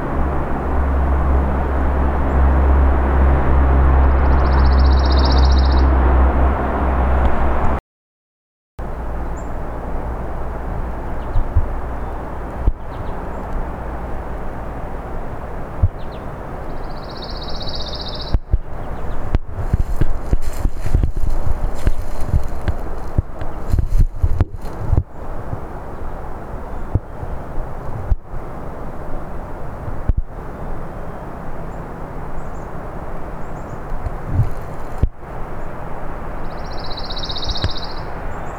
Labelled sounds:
Pine Warbler (Setophaga pinus)
- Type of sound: song